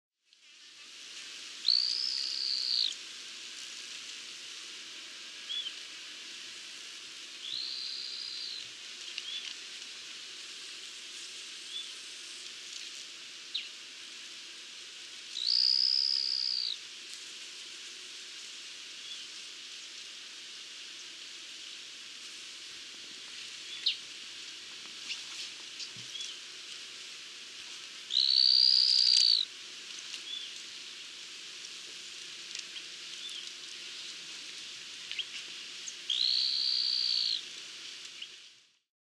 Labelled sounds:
Yellow-billed Tit-Tyrant (Anairetes flavirostris)
- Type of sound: song
- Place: Cafayate - Cachi road, Salta, Argentina
- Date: 2013-10-14 14:00